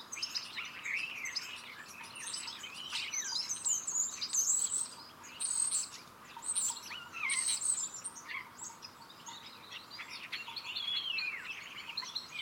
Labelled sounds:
Common Starling (Sturnus vulgaris)